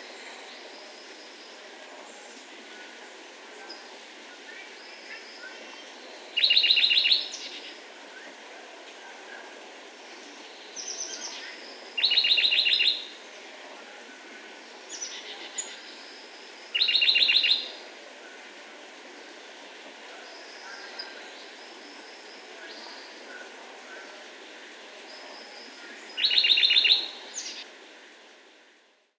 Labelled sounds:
Oak Titmouse (Baeolophus inornatus)